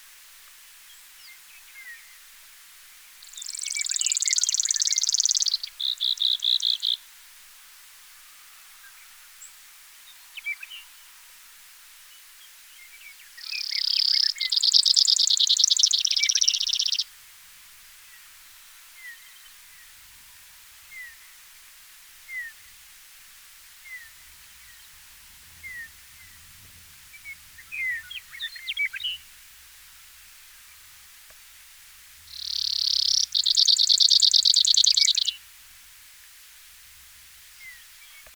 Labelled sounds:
Brewer's Sparrow (Spizella breweri)
- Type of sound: song